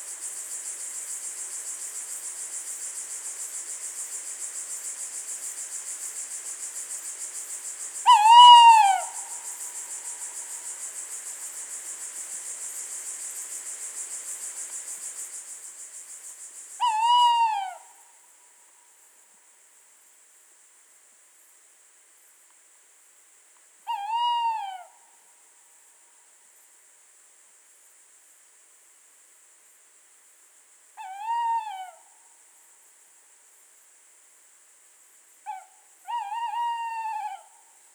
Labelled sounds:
Tawny Owl (Strix aluco)